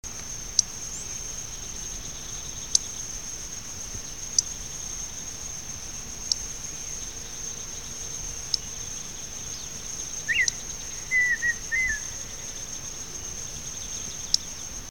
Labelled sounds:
Red-winged Tinamou (Rhynchotus rufescens)
- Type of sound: song, a single song
- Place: Bolivia About 1.5 km north of El Porvenir. El Porvenir, Beni Biological Station (Beni)., Bolivia
- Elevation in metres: 200
- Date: 1995-09-02